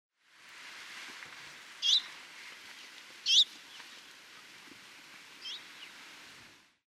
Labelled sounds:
Twite (Linaria flavirostris)
- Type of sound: call
- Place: Alashan hills between Chaka and Dulan, Qinghai, China
- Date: 2019-07-08 16:30